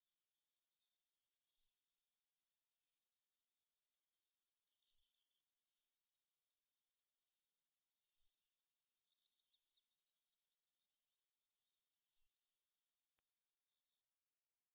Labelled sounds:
Rock Bunting (Emberiza cia)
- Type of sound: call